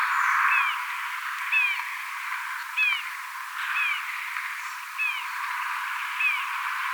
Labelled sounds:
Red-fronted Barbet (Tricholaema diademata)
- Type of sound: call
- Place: Sajiloni (near Kajiado), Central, Kajiado County, Kenya
- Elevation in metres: 1700
- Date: 2022-04-18 09:30